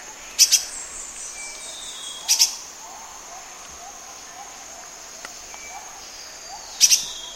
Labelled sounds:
Little Spiderhunter (Arachnothera longirostra)
- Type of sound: call
- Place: Tabin Wildlife Preserve, Lahad Datu, Sabah, Malaysia
- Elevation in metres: 280
- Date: 2013-08-24 10:00